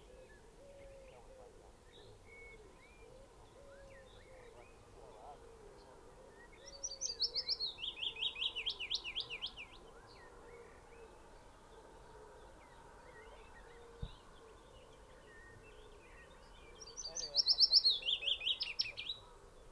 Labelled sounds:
Willow Warbler (Phylloscopus trochilus)
- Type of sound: song